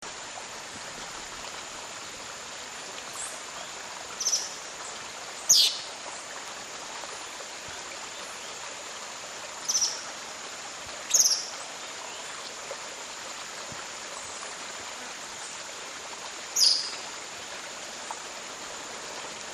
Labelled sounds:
Sulphury Flycatcher (Tyrannopsis sulphurea)
- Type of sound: song
- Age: adult
- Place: Chapada dos Guimarães, Mato Grosso, Brazil
- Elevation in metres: 360
- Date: 2020-01-25 10:30